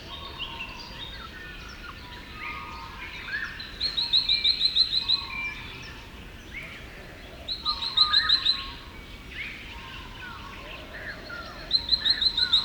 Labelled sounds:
Brown Treecreeper (Climacteris picumnus)
- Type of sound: song